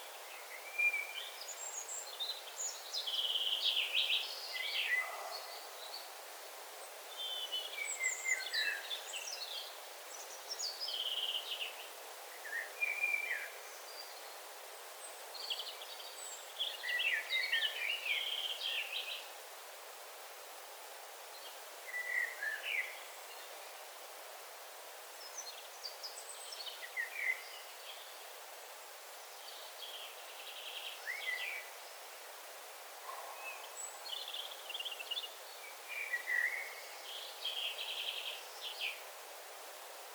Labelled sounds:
European Robin (Erithacus rubecula)
- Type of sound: song